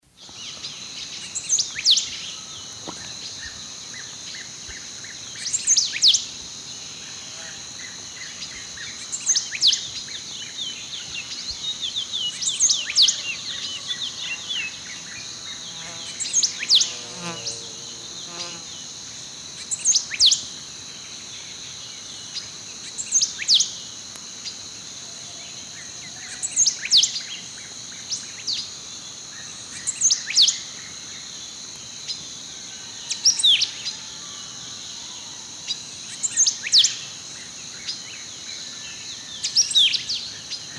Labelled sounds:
White-lored Euphonia (Euphonia chrysopasta)
- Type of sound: call, song, call/song
- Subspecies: chrysopasta
- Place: Pastaza: 2 km W Canelos, Ecuador
- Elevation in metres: 500
- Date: 1996-09-19 07:35